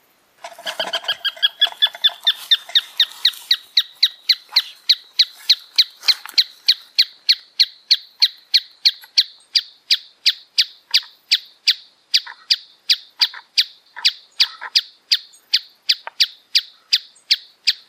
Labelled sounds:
Planalto Tapaculo (Scytalopus pachecoi)
- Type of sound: song
- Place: Urupema. Pousada Rio dos Touros, Santa Catarina, Brazil
- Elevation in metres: 1400
- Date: 2022-05-12 14:50